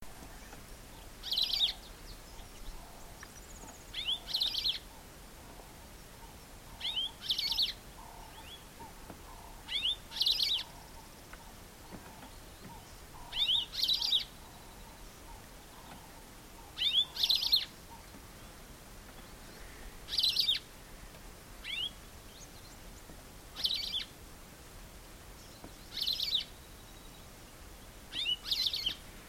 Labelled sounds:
White-throated Canary (Crithagra albogularis)
- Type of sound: call
- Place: Camdeboo Local Municipality, Western District, Eastern Cape, South Africa
- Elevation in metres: 950
- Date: 2020-07-04 10:30